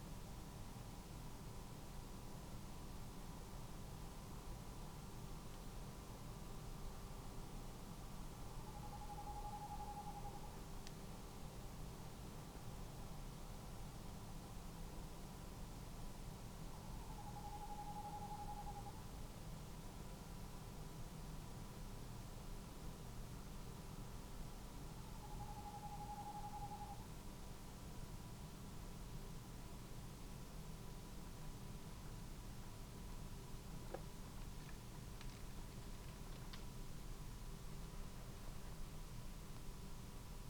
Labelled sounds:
Tawny Owl (Strix aluco)